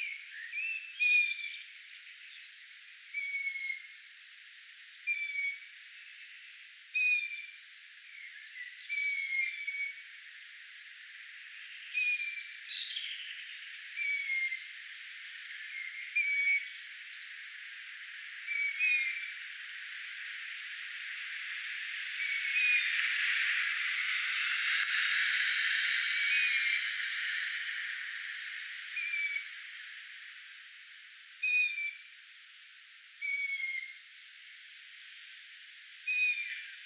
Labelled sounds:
Long-eared Owl (Asio otus)
- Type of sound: begging call